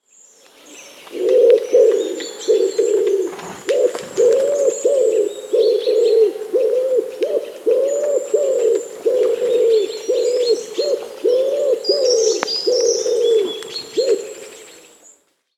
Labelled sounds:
Common Wood Pigeon (Columba palumbus)
- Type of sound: song
- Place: Serranía de Ronda (near Parauta), Málaga, Andalucía, Spain
- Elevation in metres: 1200
- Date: 2016-03-20 08:00